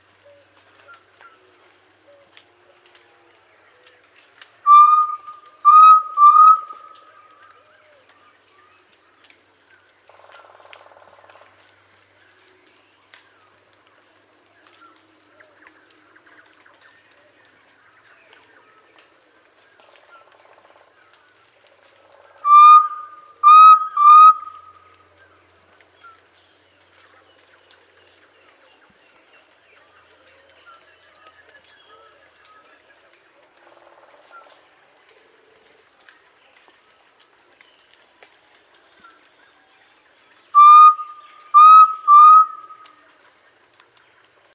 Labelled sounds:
Undulated Tinamou (Crypturellus undulatus)
- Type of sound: song